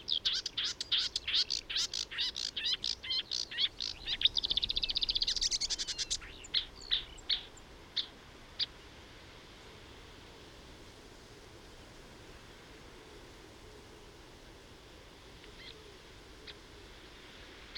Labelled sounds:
Marsh Warbler (Acrocephalus palustris)
- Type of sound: song